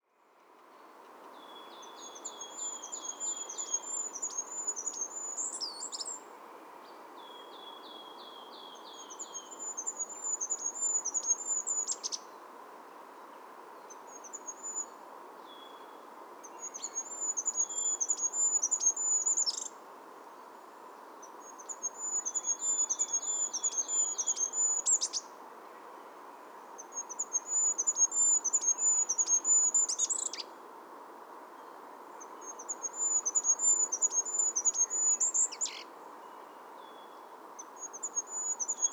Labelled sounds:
Goldcrest (Regulus regulus)
- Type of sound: song
- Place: Lektorsstigen (near Stockholm), Stockholm Municipality, Stockholms län, Sweden
- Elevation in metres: 20
- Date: 2023-04-30 10:00